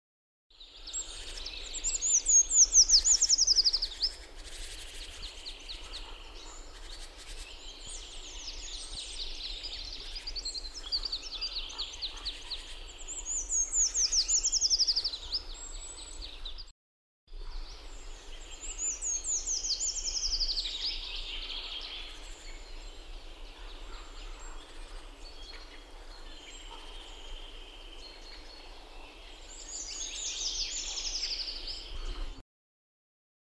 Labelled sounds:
Eurasian Treecreeper (Certhia familiaris)
- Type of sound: song
- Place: Działdowo (near Księży Dwór), działdowski, warmińsko-mazurskie, Poland
- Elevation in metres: 150
- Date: 2019-03-23 10:30